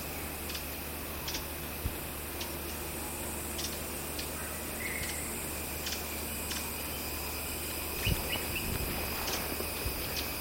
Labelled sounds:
Emperor Fairywren (Malurus cyanocephalus)
- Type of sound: song